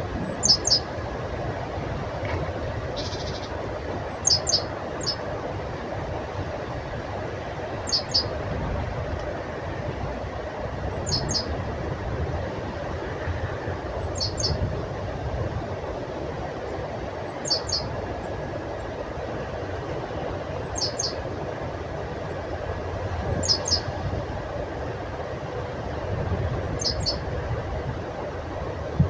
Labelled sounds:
Great Tit (Parus major)